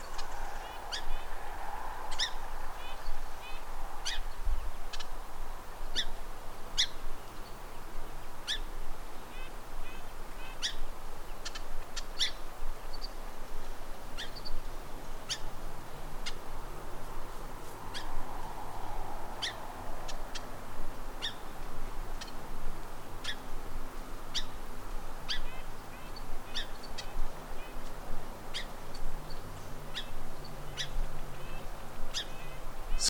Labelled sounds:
Song Sparrow (Melospiza melodia)
- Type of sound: Recorded on a Marantz PMD661 recorder using a Sennheiser ME66 microphone. playback-used:no